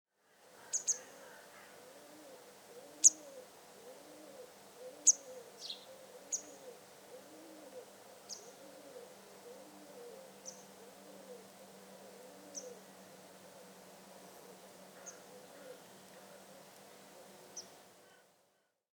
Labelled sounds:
Grey Wagtail (Motacilla cinerea)
- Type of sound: flight call
- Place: Cordes-sur-Ciel, Tarn, Occitanie, France
- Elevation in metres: 280
- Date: 2022-08-26 07:05
- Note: High-pass filtered. hd-p2 + 30cm parabola + clippy em272